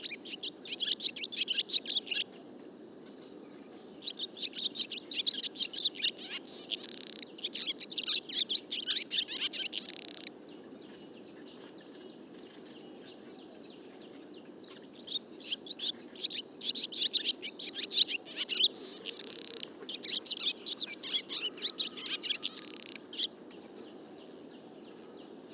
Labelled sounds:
Barn Swallow (Hirundo rustica)
- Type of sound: song